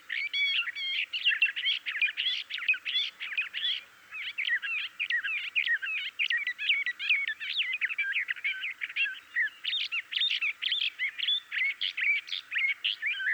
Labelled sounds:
Bendire's Thrasher (Toxostoma bendirei)
- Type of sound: song